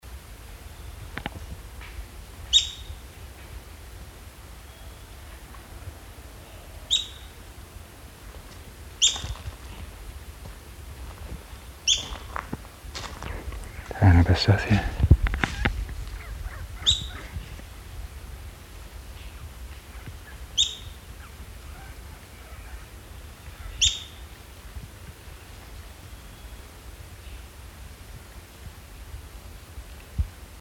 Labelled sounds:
Montane Foliage-gleaner (Anabacerthia striaticollis)
- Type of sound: call
- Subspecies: anxia
- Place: Magdalena: San Lorenzo ridge, Sierra Nevada de Santa Marta, Colombia
- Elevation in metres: 2100
- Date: 2007-02-02 07:20
- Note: Humid forest. Krabbe (2008) cut 1. Tape reference: B 47-49, 50-51